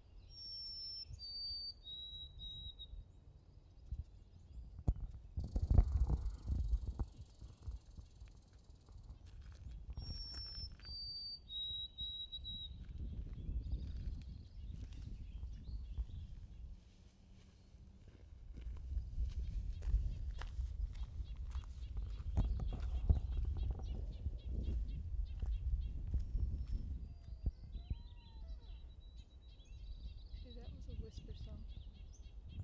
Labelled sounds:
White-throated Sparrow (Zonotrichia albicollis)